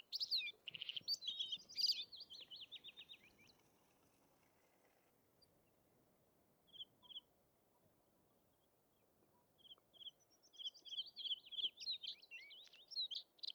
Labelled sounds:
Bluethroat (Luscinia svecica)
- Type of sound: song